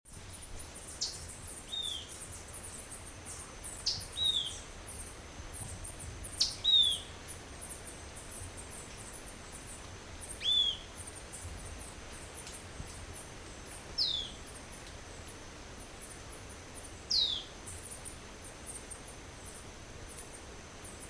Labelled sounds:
Black-throated Antbird (Myrmophylax atrothorax)